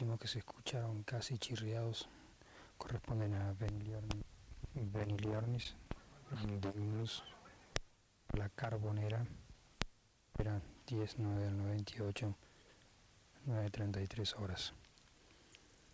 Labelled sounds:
Yellow-vented Woodpecker (Veniliornis dignus)